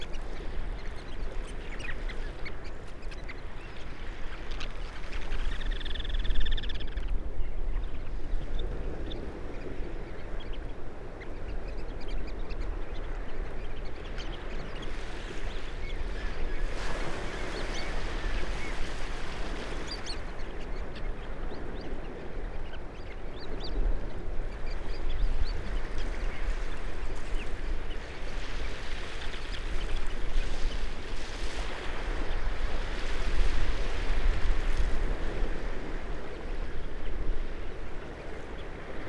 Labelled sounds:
Sanderling (Calidris alba)
- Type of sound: call
- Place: Amble, Northumberland, England, United Kingdom
- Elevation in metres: 0
- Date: 2016-11-16 07:59
- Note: Sanderling calls ... not filtered ... parabolic ... background noise